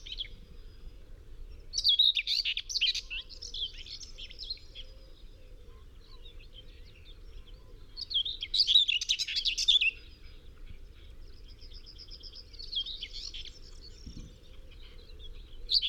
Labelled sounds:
Common Whitethroat (Curruca communis)
- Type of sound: song
- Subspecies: communis
- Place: Ryedale District (near Helperthorpe), North Yorkshire, England, United Kingdom
- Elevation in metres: 90
- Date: 2009-05-23